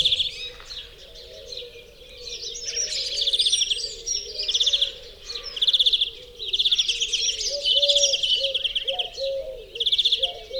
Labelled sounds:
European Greenfinch (Chloris chloris)
- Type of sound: call